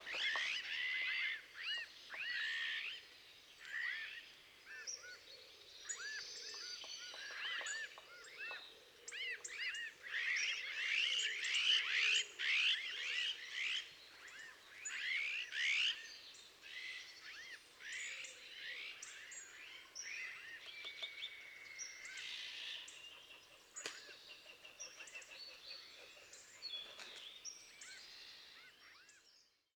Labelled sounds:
Iberian Magpie (Cyanopica cooki)
- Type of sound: call, flight call
- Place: Burgohondo - el Tiemblo - Cebreros (Valle del Alberche y Tierra de Pinares) (near La Rinconada), Ávila, Castilla y León, Spain
- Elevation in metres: 750
- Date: 2022-03-09 18:30